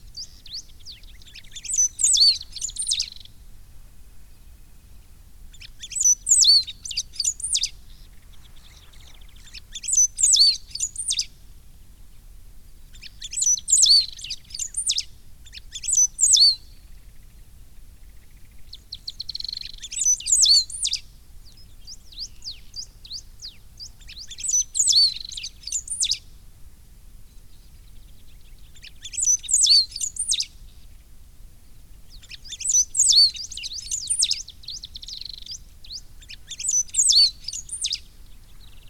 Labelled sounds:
Pampa Finch (Embernagra platensis)
- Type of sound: song